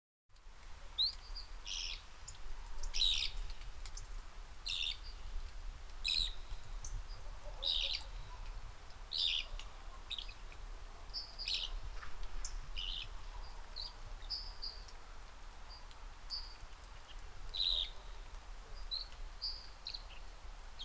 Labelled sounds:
Great Grey Shrike (Lanius excubitor)
- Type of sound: call, song
- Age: adult
- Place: Działdowo, działdowski, Warmińsko-Mazurskie, Poland
- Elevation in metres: 150
- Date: 2020-10-24 09:00